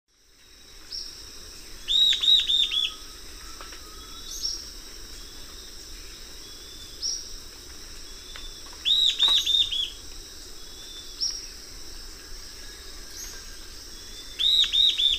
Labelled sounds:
Euler's Flycatcher (Lathrotriccus euleri)
- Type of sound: song
- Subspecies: bolivianus
- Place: Orellana: 'Maxus' road km 37 (27 km SSE Pompeya), Ecuador
- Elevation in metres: 275